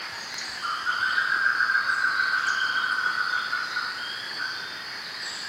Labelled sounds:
Short-tailed Antthrush (Chamaeza campanisona)
- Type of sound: call, long call
- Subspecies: venezuelana
- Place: Palmichal area, Carabobo 600 -, Venezuela
- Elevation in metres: 1400
- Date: 2000-08-13 07:00